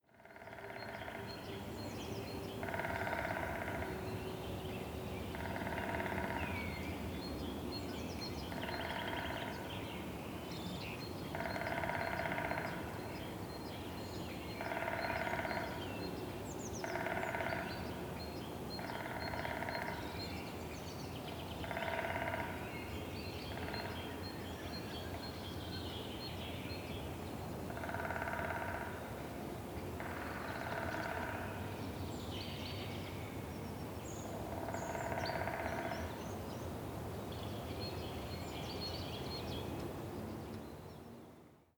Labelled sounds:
Lesser Spotted Woodpecker (Dryobates minor)
- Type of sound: drumming
- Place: Naturpark Stromberg-Heuchelberg, Baden-Württemberg, Germany
- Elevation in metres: 340
- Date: 2017-03-04 12:45
- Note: Probably same bird as XC357847. Deciduous forest